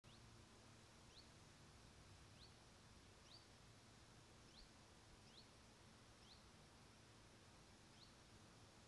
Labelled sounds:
Common Chiffchaff (Phylloscopus collybita)
- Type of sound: call
- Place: Petriano, Provincia di Pesaro e Urbino, Marche, Italy
- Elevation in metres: 190
- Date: 2016-09-14 18:30
- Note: In the country, with a little wood, near a little lake